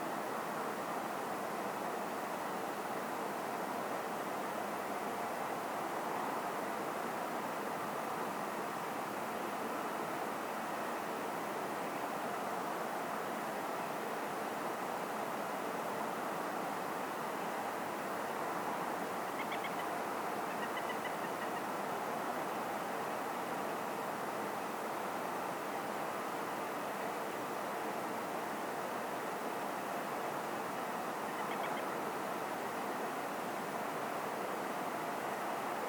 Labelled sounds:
Common Moorhen (Gallinula chloropus)
- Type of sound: nocturnal flight call